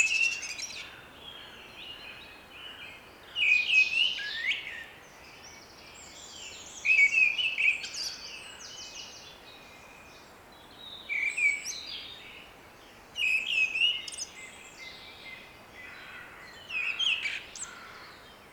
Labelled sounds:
Mistle Thrush (Turdus viscivorus)
- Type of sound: song